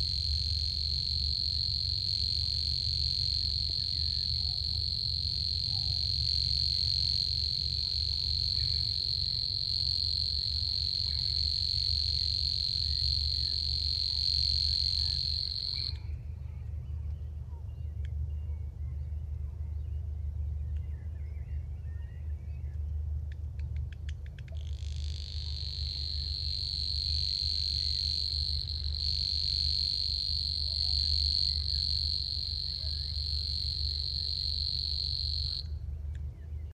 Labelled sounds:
Savi's Warbler (Locustella luscinioides)
- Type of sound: song